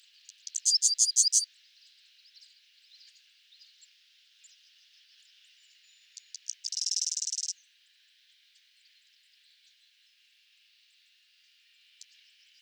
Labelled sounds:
Grass Wren (Cistothorus platensis)
- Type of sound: song
- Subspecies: tinnulus
- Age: adult
- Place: Tláhuac (near Ciudad de México), Ciudad de México, Mexico
- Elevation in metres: 2200
- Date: 2020-07-24 11:30